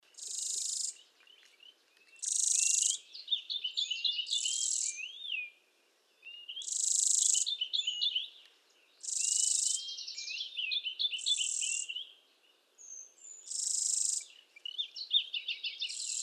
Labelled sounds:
Crescent-chested Warbler (Oreothlypis superciliosa)
- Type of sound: song
- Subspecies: sodalis
- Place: Mesa El Campanero, Yécora, Sonora, Mexico
- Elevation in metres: 2100
- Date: 2018-05-17 05:33
- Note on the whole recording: counter-singing from about 12m up in an oak